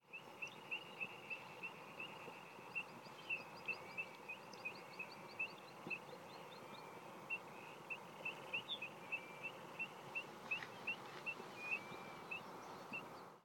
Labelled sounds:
Eurasian Dotterel (Charadrius morinellus)
- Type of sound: song
- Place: Stekenjokk, Lappland, Sweden
- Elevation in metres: 800
- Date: 2020-06-11 04:00